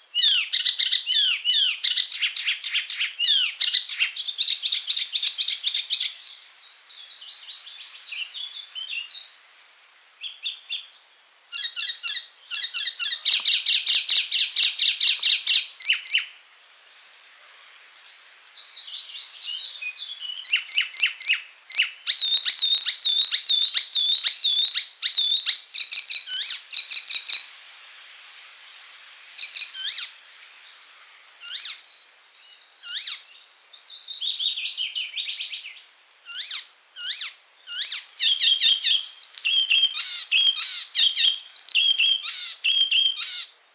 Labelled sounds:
Icterine Warbler (Hippolais icterina)